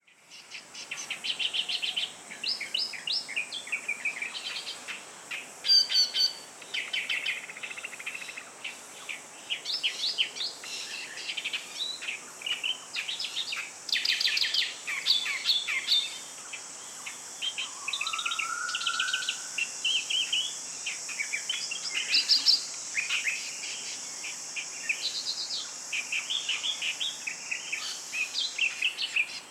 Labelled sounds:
Australian Reed Warbler (Acrocephalus australis)
- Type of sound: song
- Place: Kona Lakeside Caravan Park (near Kununurra), Shire of Wyndham-East Kimberley, Western Australia, Australia
- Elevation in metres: 50
- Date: 2019-12-11 06:56